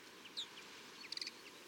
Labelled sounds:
Lapland Longspur (Calcarius lapponicus)
- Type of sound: flight call
- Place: La Hague, Manche, Normandie, France
- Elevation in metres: 80
- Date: 2020-10-23 09:30
- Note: Skywatch